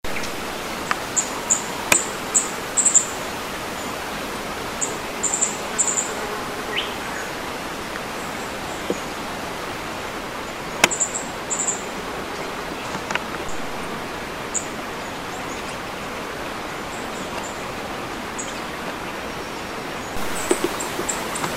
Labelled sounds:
Tasmanian Scrubwren (Sericornis humilis)
- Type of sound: call
- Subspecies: humilis
- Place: South Bruny Island, TAS, Australia
- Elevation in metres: 20
- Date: 2015-02-11 08:30